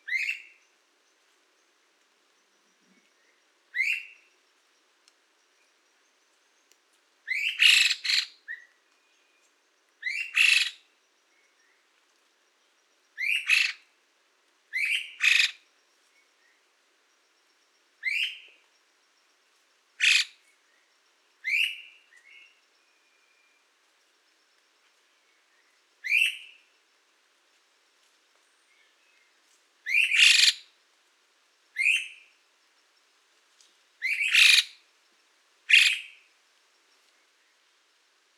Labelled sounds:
Greater Necklaced Laughingthrush (Pterorhinus pectoralis)
- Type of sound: call